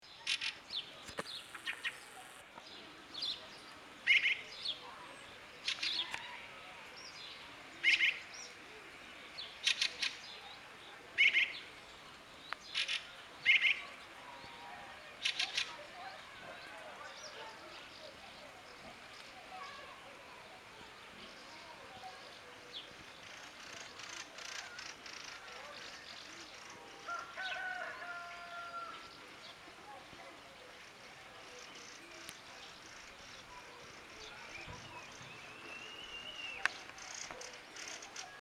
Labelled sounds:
Fieldfare (Turdus pilaris)
- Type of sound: song
- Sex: male
- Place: Toky, Pidvolochys'kyi district, Ternopil's'ka oblast, Ukraine
- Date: 2016-05-08 18:39